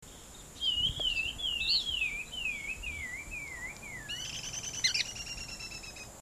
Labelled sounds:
Rufous-browed Peppershrike (Cyclarhis gujanensis)
- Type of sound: call
- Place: Dianópolis, Tocantins State, Brazil
- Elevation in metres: 600
- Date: 2008-08-08 08:50